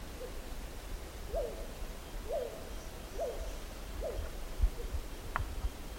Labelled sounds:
Mottled Owl (Strix virgata)
- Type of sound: song
- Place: Ricaurte, RN La Planada, Narino, Colombia
- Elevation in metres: 2000
- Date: 2004-08-11 19:30
- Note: Lejos